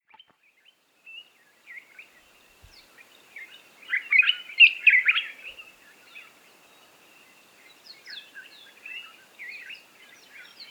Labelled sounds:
African Red-eyed Bulbul (Pycnonotus nigricans)
- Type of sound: call
- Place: Karee Kloof Private Nature Reserve, Free State, South Africa
- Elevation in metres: 1400
- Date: 2019-02-12 05:44
- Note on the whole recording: Bird calling on Karee Kloof Private Nature Reserve. Amplification Peak -3.0dB, Noise Reduction 12dB, High Pass Filter 300hz 12dB